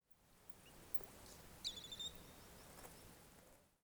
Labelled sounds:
Green Sandpiper (Tringa ochropus)
- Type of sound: call, flight call, very fast call
- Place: Gmina Krzywiń (near Krzywiń), Powiat kościański, Wielkopolskie, Poland
- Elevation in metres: 70
- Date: 2021-08-11 20:30